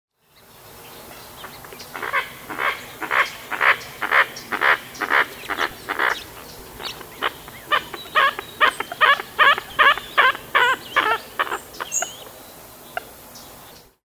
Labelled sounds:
American Coot (Fulica americana)
- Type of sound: call
- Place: Otay Lakes, San Diego Co., California, United States
- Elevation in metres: 140
- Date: 2020-08-19 06:27